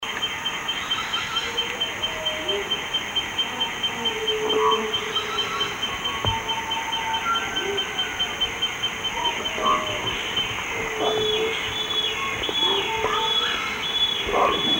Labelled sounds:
Boat-billed Flycatcher (Megarynchus pitangua)
- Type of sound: song
- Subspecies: pitangua
- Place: Reserva Los Besotes_Vereda Los Besotes (Cerro Los Besotes), municipio Valledupar, Cesar, Colombia
- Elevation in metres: 470
- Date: 2001-05-23 12:00